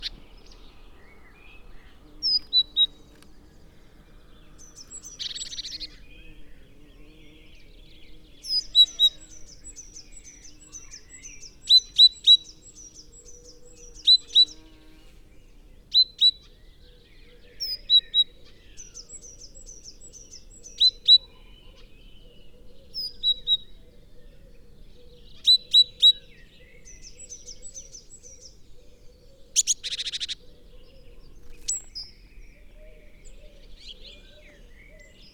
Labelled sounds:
Great Tit (Parus major)
- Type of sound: call
- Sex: male
- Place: Ryedale District (near Helperthorpe), North Yorkshire, England, United Kingdom
- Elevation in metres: 80
- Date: 2014-04-09 06:00
- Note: Great tit call ... not filtered ... parabolic ... windy ... and a bee